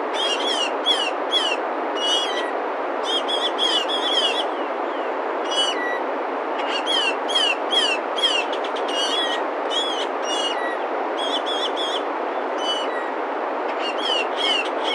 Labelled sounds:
Southern Mountain Cacique (Cacicus chrysonotus)
- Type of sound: call